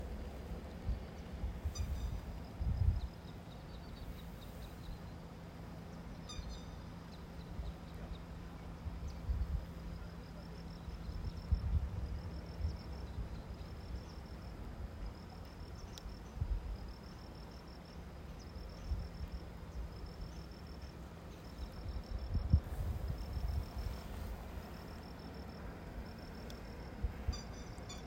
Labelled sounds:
Grey-headed Lapwing (Vanellus cinereus)
- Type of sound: call
- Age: adult
- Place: Tianliaoyang Wetland, Gongliao District, New Taipei City, Taiwan
- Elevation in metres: 10
- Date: 2023-02-18 09:00